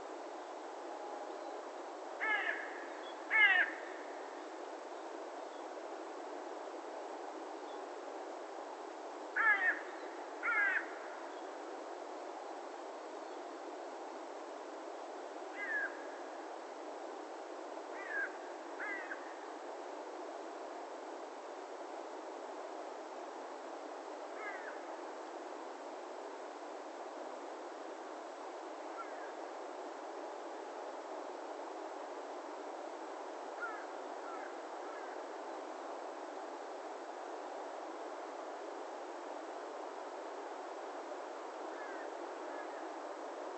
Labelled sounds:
Carrion Crow (Corvus corone)
- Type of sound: call